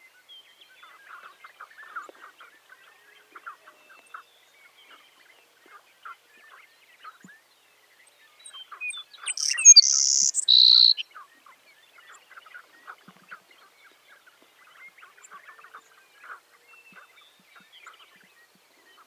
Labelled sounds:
Savannah Sparrow (Passerculus sandwichensis)
- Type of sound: song